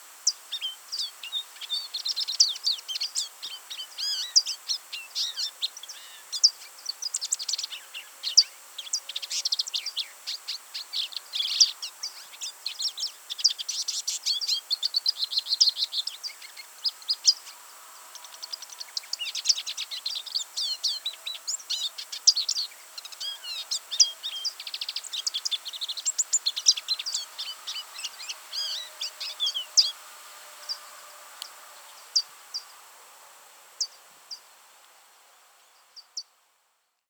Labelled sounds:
Yellow-rumped Siskin (Spinus uropygialis)